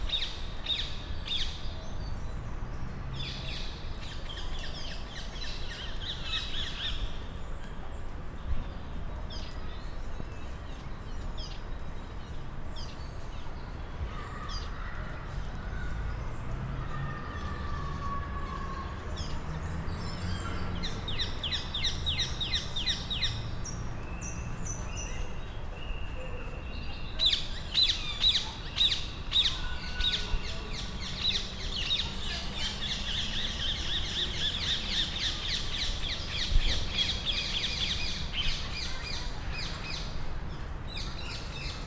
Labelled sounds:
Rose-ringed Parakeet (Psittacula krameri)
- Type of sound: call
- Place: Parc de les Heures, Barcelona, Catalunya, Spain
- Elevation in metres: 180
- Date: 2017-02-24 16:30